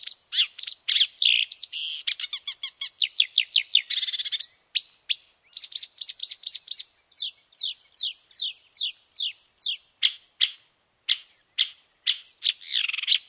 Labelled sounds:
Marsh Warbler (Acrocephalus palustris)